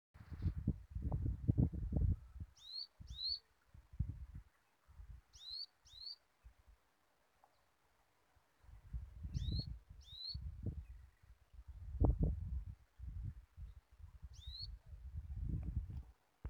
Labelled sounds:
Winding Cisticola (Cisticola marginatus)
- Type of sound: call
- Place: kwakilusu, oloitoktok, Kenya
- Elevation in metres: 1400
- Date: 2017-06-12 08:03